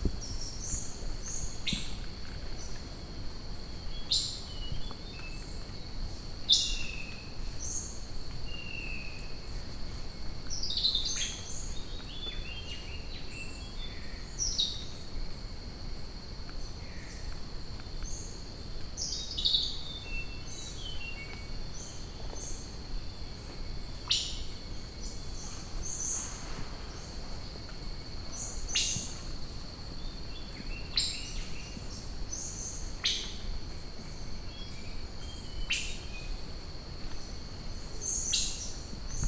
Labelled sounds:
Spotted Jewel-babbler (Ptilorrhoa leucosticta)